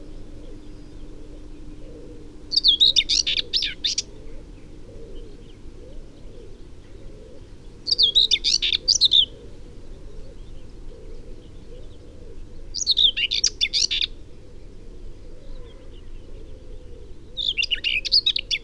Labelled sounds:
Common Whitethroat (Curruca communis)
- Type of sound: song